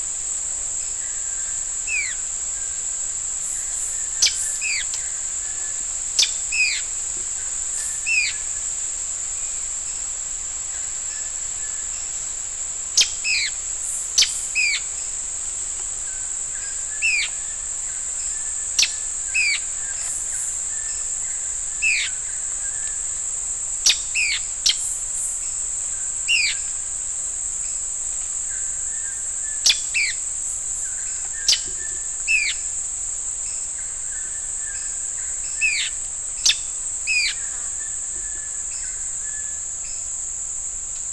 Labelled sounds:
Black-chinned Antbird (Hypocnemoides melanopogon)
- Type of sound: call